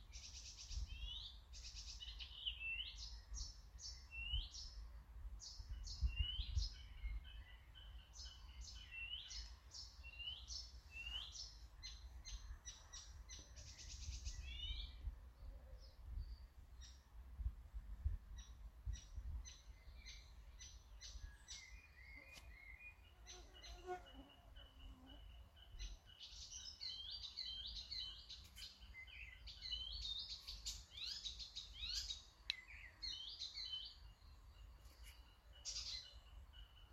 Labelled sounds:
Icterine Warbler (Hippolais icterina)
- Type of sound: song